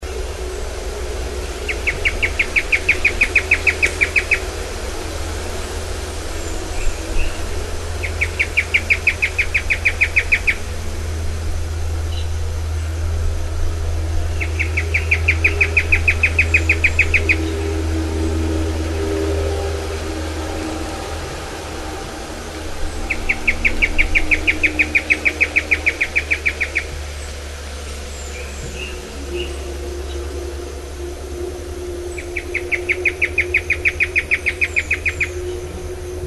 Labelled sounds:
Black-hooded Antwren (Formicivora erythronotos)
- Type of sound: song
- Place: marsh 10 km W of Angra dos Reis, SW Rio de Janeiro, Brazil
- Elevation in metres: 0
- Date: 1998-12-19 14:30